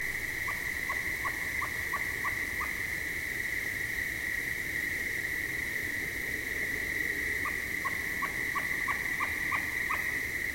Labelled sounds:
Western Screech Owl (Megascops kennicottii)
- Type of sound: alarm call
- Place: Angeles Crest Highway mile 44.9, San Gabriel Mountains, Los Angeles County, California, United States
- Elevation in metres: 1500
- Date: 2015-10-03 21:12